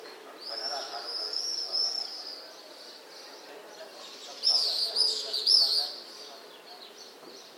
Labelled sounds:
Pallid Swift (Apus pallidus)
- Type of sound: song
- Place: Salamanca city, Spain
- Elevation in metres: 800
- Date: 2020-05-03 08:30
- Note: In direct comparison with Common Swifts (Apus apus) that can be heard at the beginning of the recording